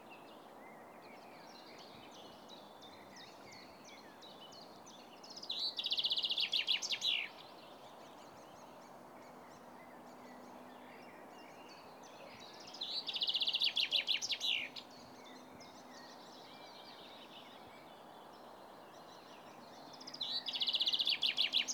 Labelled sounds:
Common Chaffinch (Fringilla coelebs)
- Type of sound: song